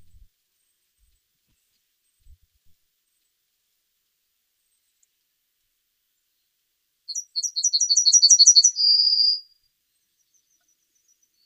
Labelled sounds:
Yellowhammer (Emberiza citrinella)
- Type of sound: song